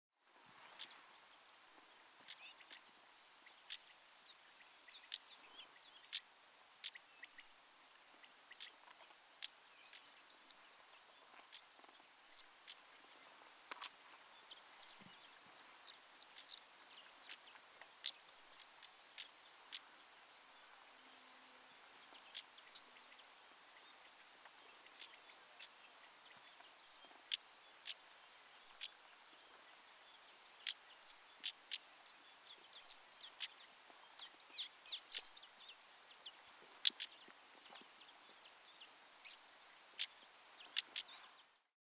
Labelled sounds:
African Stonechat (Saxicola torquatus)